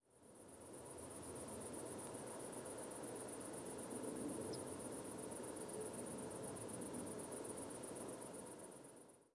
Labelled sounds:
Yellowhammer (Emberiza citrinella)
- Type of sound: nocturnal flight call
- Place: Landsort, Nynäshamn Municipality, Stockholms län, Sweden
- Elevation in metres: 10
- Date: 2023-08-23 22:00